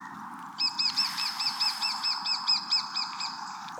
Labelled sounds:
Lesser Spotted Woodpecker (Dryobates minor)
- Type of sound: call
- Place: Harelbeke, West Flanders, Flanders, Belgium
- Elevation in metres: 20
- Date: 2014-11-29 08:45